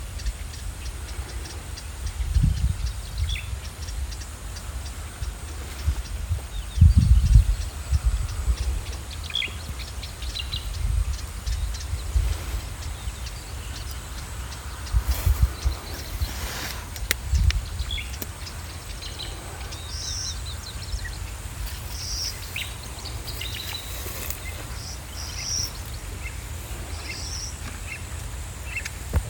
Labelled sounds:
Baikal Bush Warbler (Locustella davidi)
- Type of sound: call
- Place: Maguri bill, Tinsukia, Assam, India
- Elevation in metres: 120
- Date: 2019-03-25 07:30